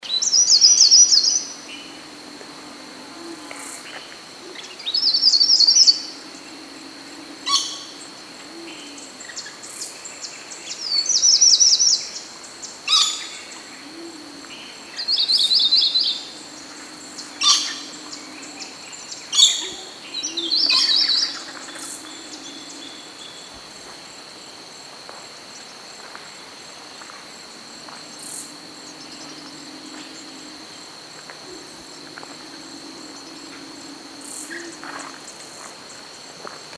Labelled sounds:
Island Leaf Warbler (Phylloscopus poliocephalus)
- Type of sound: song
- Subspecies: henrietta
- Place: Nickel Mine Road, Weda Tengah, Kabupaten Halmahera Tengah, Maluku Utara, Indonesia
- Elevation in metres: 1000
- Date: 2016-10-11 07:30